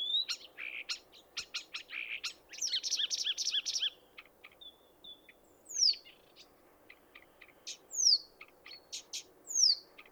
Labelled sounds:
Blyth's Reed Warbler (Acrocephalus dumetorum)
- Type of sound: song